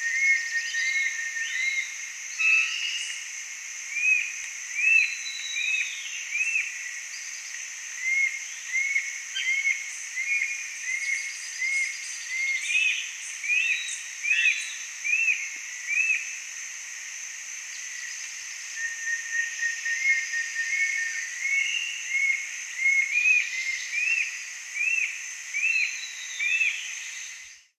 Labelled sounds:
Sclater's Antwren (Myrmotherula sclateri)
- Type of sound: song